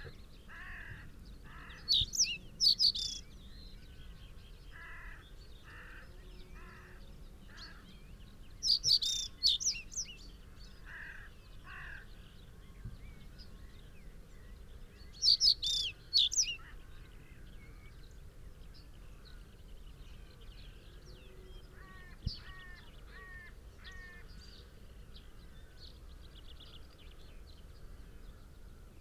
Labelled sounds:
Common Reed Bunting (Emberiza schoeniclus)
- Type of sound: song